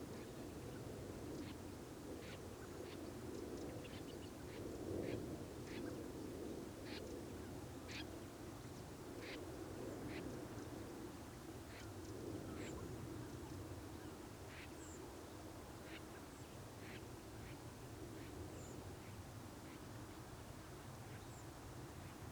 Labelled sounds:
Common Snipe (Gallinago gallinago)
- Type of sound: flight call
- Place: Armorique Natural Regional Park (near Ouessant), Finistère, Bretagne, France
- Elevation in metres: 30
- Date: 2018-10-30 09:00